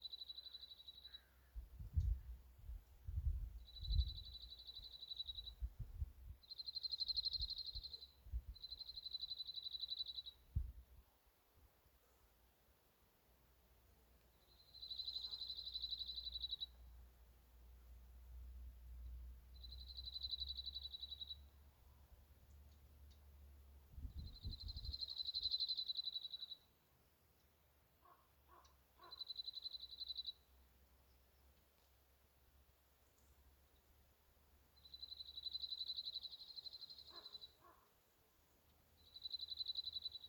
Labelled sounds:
Cirl Bunting (Emberiza cirlus)
- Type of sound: song
- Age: adult
- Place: San Giovanni in Fiore, Province of Cosenza, Calabria, Italy
- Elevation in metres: 600
- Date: 2022-03-24 13:30